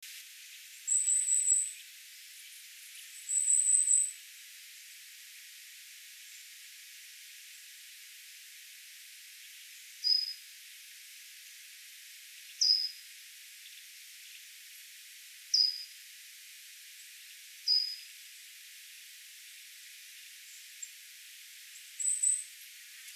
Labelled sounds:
Goldcrest (Regulus regulus)
- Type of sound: call
- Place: Augsburg, Siebentischwald, east of past Behringer Hof, Germany
- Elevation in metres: 500
- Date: 2017-07-23 12:30